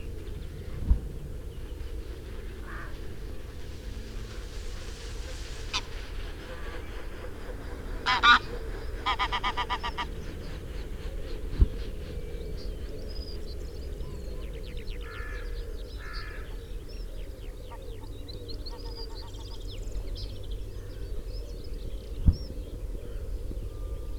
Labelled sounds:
Greylag Goose (Anser anser)
- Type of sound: flight call
- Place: Ryedale District (near Helperthorpe), North Yorkshire, England, United Kingdom
- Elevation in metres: 80
- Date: 2011-04-03 05:41
- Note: Greylag goose calls ... not filtered ... parabolic ... four birds in flight